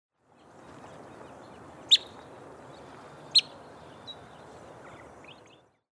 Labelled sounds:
Long-billed Dowitcher (Limnodromus scolopaceus)
- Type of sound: call
- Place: Gilbert Water Ranch/Riparian Preserve, Maricopa County, Arizona, United States
- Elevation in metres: 380
- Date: 2018-01-12 10:54